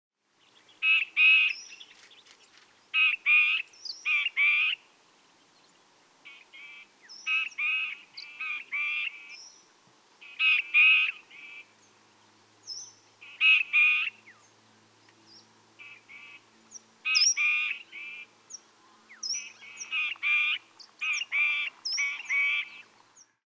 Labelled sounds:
Southern Fiscal (Lanius collaris)
- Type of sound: call
- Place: Den Berg, Clanwilliam, Western Cape, South Africa
- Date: 2017-09-23 09:00